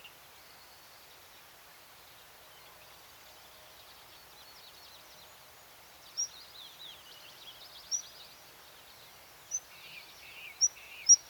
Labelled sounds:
Bluethroat (Luscinia svecica)
- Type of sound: song